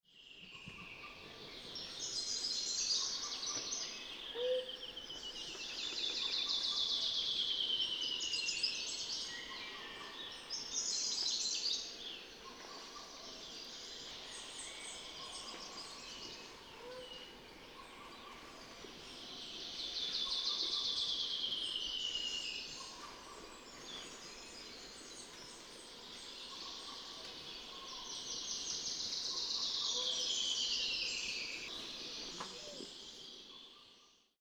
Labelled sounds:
Scaly Ground Roller (Geobiastes squamiger)
- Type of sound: song
- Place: Toamasina Province; Andasibe-Mantadia National Park, Mantadia, Madagascar
- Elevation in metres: 950
- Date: 2015-10-27 07:51